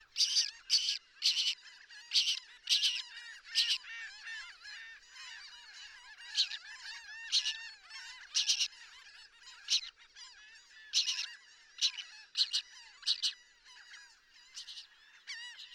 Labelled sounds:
Laughing Gull (Leucophaeus atricilla)
- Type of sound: call
- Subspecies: megalopterus
- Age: nestling
- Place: El Islote, Mexico
- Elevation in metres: 0
- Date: 2020-06-24 07:30
- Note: adults in BG